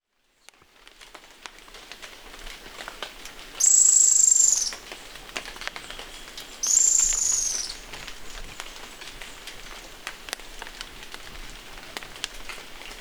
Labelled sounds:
Spotted Barbtail (Premnoplex brunnescens)
- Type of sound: song
- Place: Napo: 'Cabañas San Isidro', 1-2 km SW Cosanga, Ecuador
- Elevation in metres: 2100
- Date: 2024-03-09 14:49